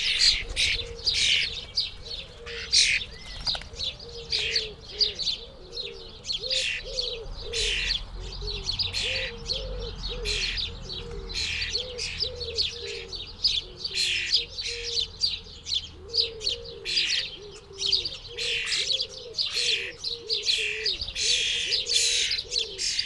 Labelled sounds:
Common Starling (Sturnus vulgaris)